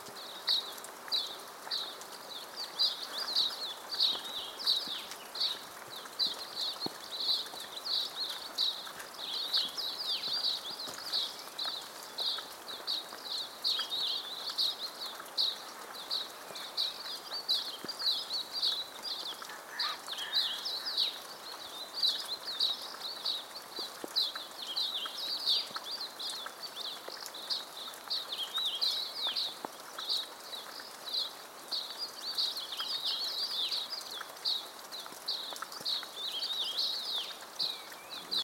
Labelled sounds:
Dark-breasted Rosefinch (Procarduelis nipalensis)
- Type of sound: song